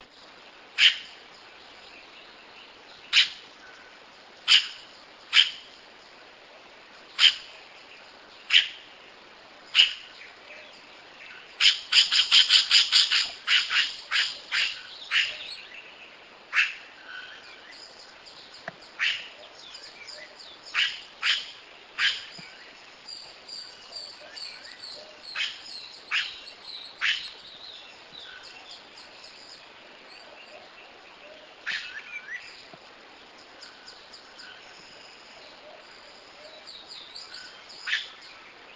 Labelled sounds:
Red-rumped Cacique (Cacicus haemorrhous)
- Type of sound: call
- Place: Três Picos State Park, RJ, Brazil
- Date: 2007-09-16 08:11